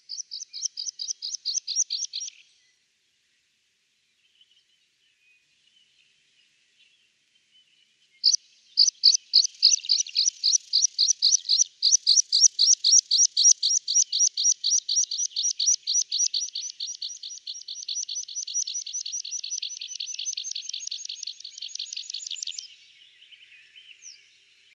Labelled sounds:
Meadow Pipit (Anthus pratensis)
- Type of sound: song